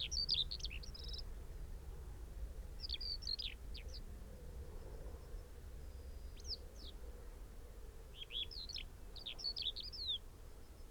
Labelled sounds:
Eurasian Skylark (Alauda arvensis)
- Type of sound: song